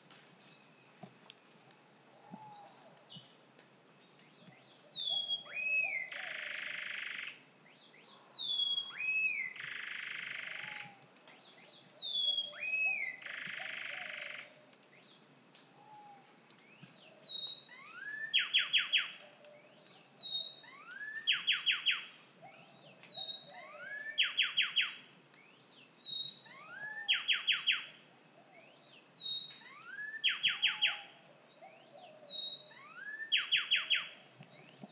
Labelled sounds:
Coraya Wren (Pheugopedius coraya)
- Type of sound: song